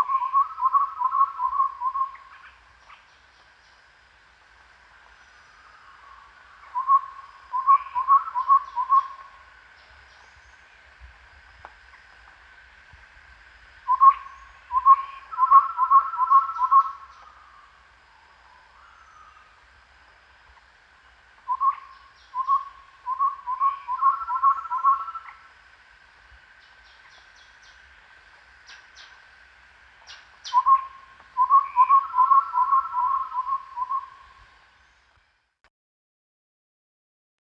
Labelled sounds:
Chestnut-rumped Babbler (Stachyris maculata)
- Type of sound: song